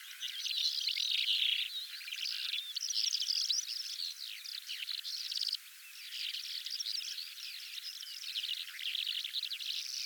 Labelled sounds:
Calandra Lark (Melanocorypha calandra)
- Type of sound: flight call, song
- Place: Campo de Belchite (near Vinaceite), Teruel, Aragón, Spain
- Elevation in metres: 240
- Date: 2015-03-08 12:00